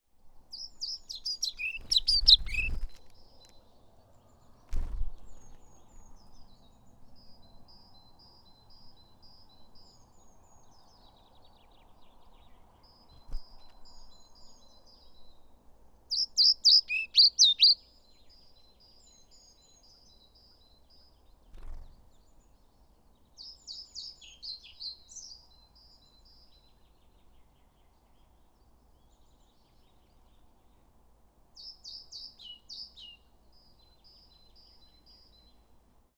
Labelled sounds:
European Pied Flycatcher (Ficedula hypoleuca)
- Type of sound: song
- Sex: male
- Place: Leksand Municipality, Dalarnas län, Sweden
- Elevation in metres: 190
- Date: 2023-05-19 07:00